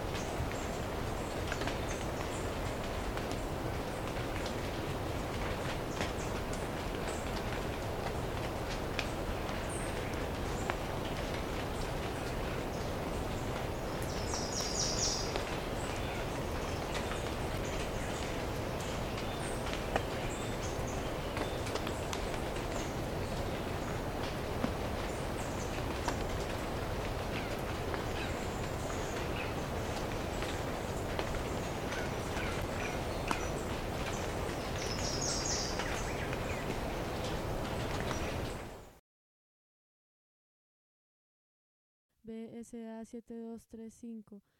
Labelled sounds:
Slate-throated Whitestart (Myioborus miniatus)